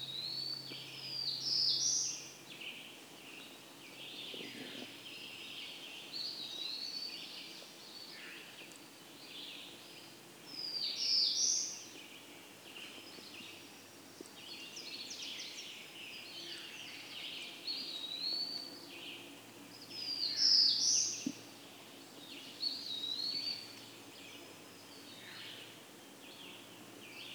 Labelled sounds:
Black-throated Blue Warbler (Setophaga caerulescens)